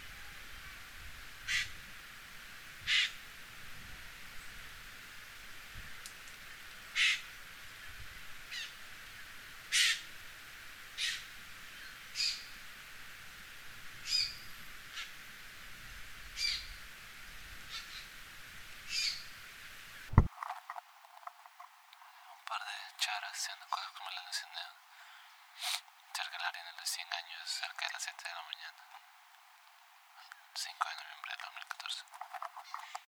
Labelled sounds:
Bushy-crested Jay (Cyanocorax melanocyaneus)
- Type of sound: call